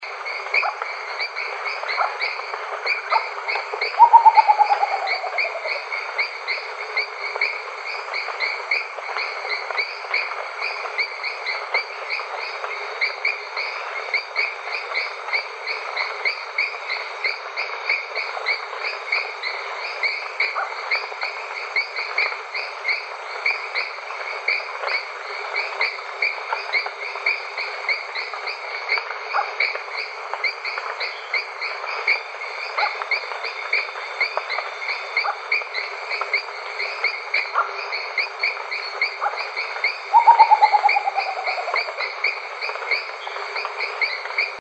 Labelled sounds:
Rufous Potoo (Nyctibius bracteatus)
- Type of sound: call, song
- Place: Km63 road off BR-174 north of Manaus, AM, Brazil
- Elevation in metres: 100
- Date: 2006-02-02 05:20